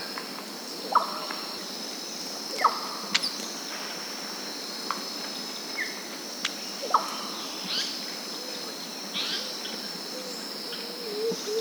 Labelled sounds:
Brown-capped Fantail (Rhipidura diluta)